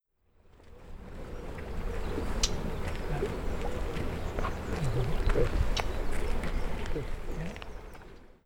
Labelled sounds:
Blyth's Reed Warbler (Acrocephalus dumetorum)
- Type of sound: alarm call, call
- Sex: male
- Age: adult
- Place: Great Britain (near Paston), Norfolk, England, United Kingdom
- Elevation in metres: 10
- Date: 2020-06-09 12:30
- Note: two 'chack' calls